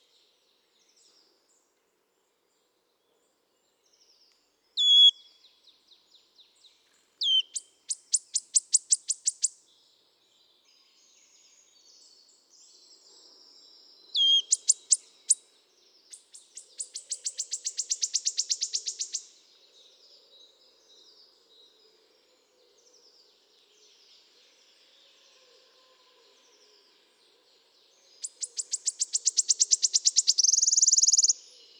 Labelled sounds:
Wood Warbler (Phylloscopus sibilatrix)